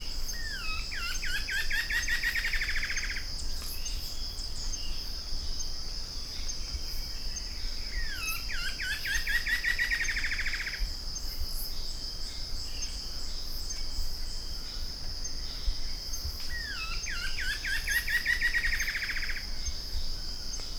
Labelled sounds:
Common Paradise Kingfisher (Tanysiptera galatea)
- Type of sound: song
- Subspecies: doris
- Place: Morotai, Indonesia
- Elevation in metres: 65
- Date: 2016-09-27